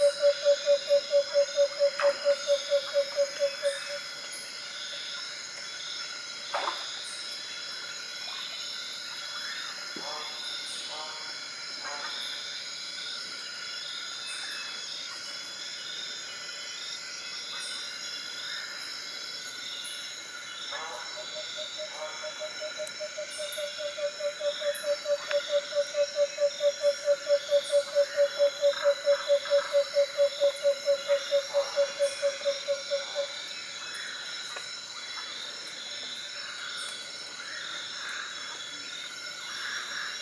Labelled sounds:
Tawny-bellied Screech Owl (Megascops watsonii)
- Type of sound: song